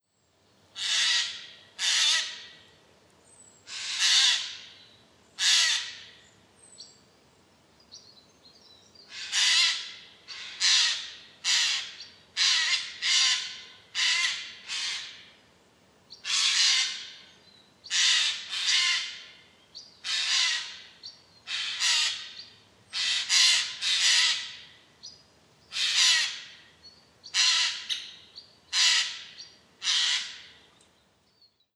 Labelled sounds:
Eurasian Jay (Garrulus glandarius)
- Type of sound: call
- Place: Överrödå, Umeå, Västerbottens län, Sweden
- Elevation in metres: 280
- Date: 2022-07-04 06:00